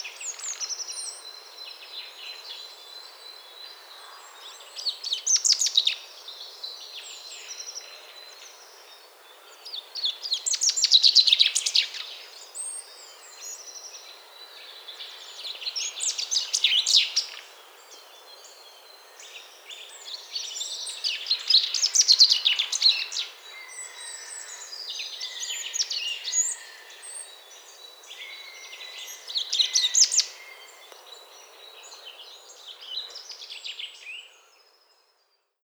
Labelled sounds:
Common Chaffinch (Fringilla coelebs)
- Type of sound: song